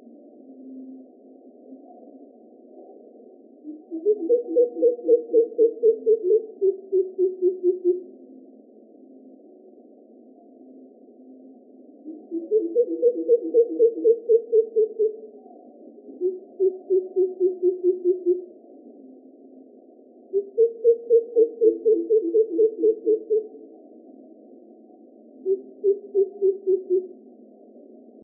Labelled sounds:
Greater Coucal (Centropus sinensis)